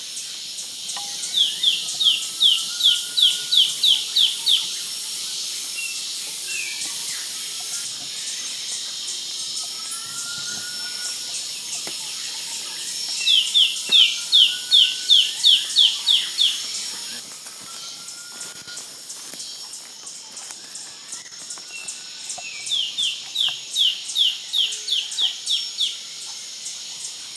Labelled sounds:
Bare-crowned Antbird (Gymnocichla nudiceps)
- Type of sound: song
- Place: Cana, Darien Province, Panama
- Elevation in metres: 850
- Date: 2019-05-03 05:56